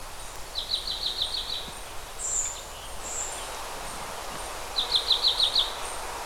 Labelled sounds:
Olive Warbler (Peucedramus taeniatus)
- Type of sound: song
- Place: Cerro San Felipe (La Cumbre), Oaxaca, Mexico
- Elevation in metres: 2600
- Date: 2001-03-11 10:30
- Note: ID certainty 100%. (Archiv. tape 121 side B track 6 seq. A)